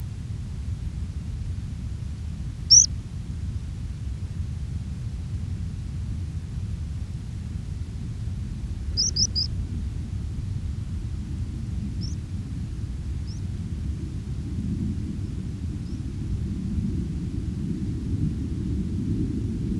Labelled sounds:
European Rock Pipit (Anthus petrosus)
- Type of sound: flight call
- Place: Tory Island, County Donegal, County Donegal, Ireland
- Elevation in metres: 10
- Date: 2021-08-06 07:00